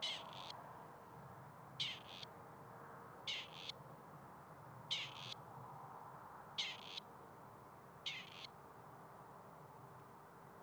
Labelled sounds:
Grey Partridge (Perdix perdix)
- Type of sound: song